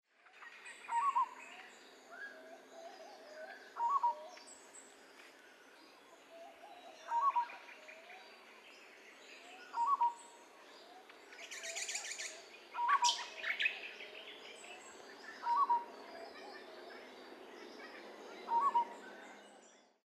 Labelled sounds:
Peaceful Dove (Geopelia placida)
- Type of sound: song
- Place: Mount Molloy, Queensland, Australia
- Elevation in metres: 400
- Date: 2015-08-18 07:00
- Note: Bird singing from tree canopy